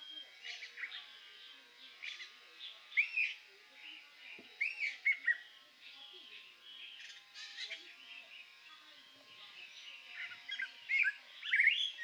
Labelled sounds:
Chinese Blackbird (Turdus mandarinus)
- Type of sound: song